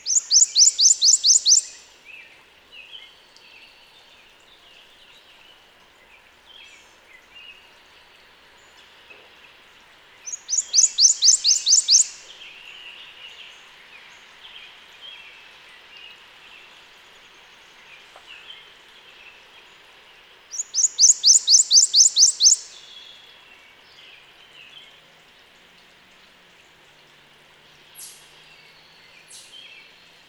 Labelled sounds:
Prothonotary Warbler (Protonotaria citrea)